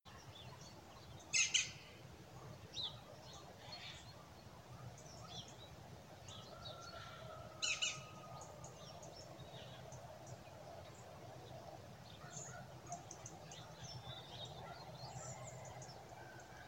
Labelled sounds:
European Green Woodpecker (Picus viridis)
- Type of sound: call
- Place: Kupina, Velika Kopanica, Općina Oprisavci, Brod-Posavina County, Croatia
- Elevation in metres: 80
- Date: 2021-11-09 11:00